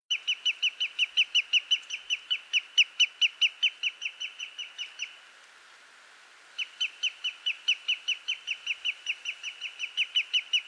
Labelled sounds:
Common Greenshank (Tringa nebularia)
- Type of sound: alarm call
- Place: Gridino, Kemsky District, Kareliya Republits, Russian Federation
- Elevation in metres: 20
- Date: 2019-07-08 10:20